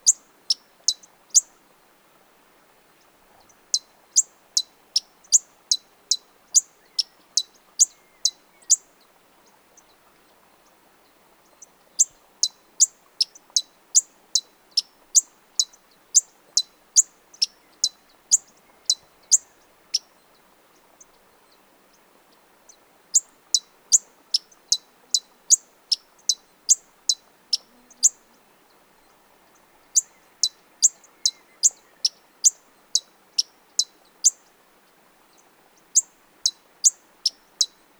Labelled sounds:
White-vented Violetear (Colibri serrirostris)
- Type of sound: canto